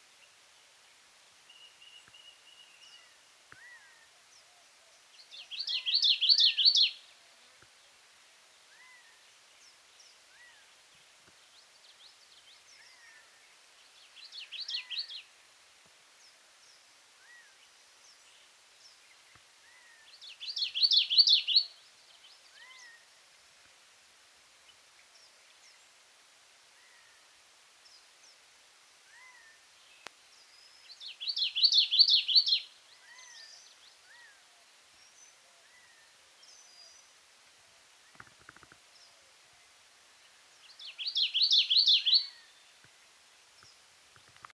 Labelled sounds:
Common Yellowthroat (Geothlypis trichas)
- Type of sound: song